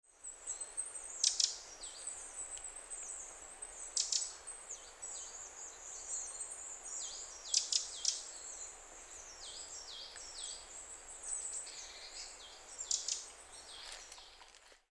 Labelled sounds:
Eurasian Wren (Troglodytes troglodytes)
- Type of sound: alarm call
- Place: Gmina Iłowo-Osada (near Iłowo-Osada), Działdowo County, Warmian-Masurian Voivodeship, Poland
- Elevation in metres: 150
- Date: 2016-09-25 10:30